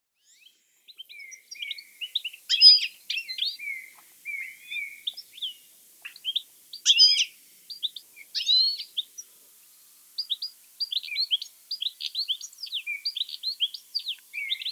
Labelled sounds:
European Goldfinch (Carduelis carduelis)
- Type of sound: song
- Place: Helgøya, Ringsaker, Hedmark, Norway
- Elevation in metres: 280
- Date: 2018-03-28 12:00